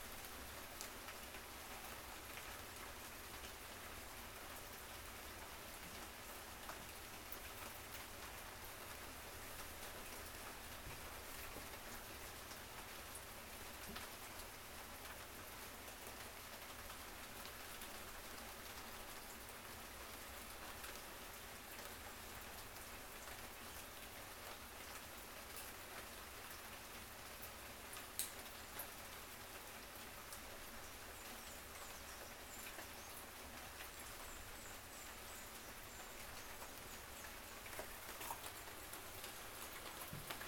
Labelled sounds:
Ameline Swiftlet (Aerodramus amelis)
- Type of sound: masl approx echo location